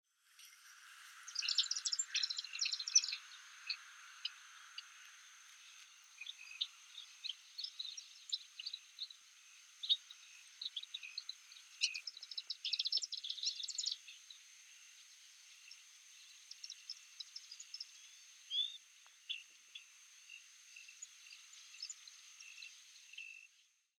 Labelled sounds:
Marsh Grassbird (Helopsaltes pryeri)
- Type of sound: call, song
- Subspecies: sinensis
- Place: Cape Nanhui, China
- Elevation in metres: 0
- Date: 2020-09-27 18:00